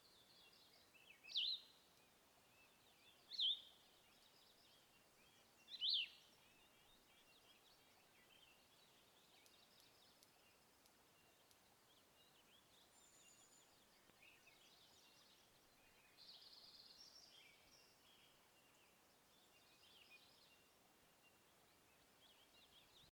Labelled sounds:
Cassin's Vireo (Vireo cassinii)
- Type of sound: song